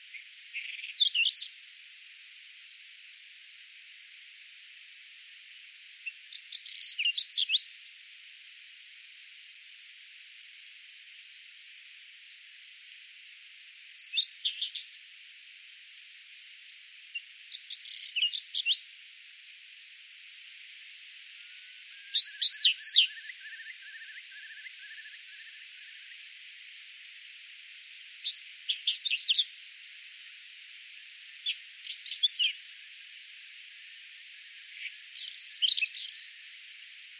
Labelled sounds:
Whinchat (Saxicola rubetra)
- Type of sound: song